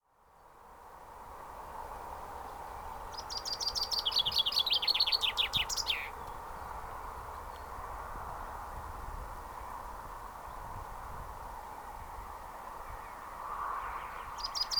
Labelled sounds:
Common Chaffinch (Fringilla coelebs)
- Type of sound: song
- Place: Great Britain (near South Wootton), Norfolk, England, United Kingdom
- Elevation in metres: 30
- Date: 2020-04-22 18:30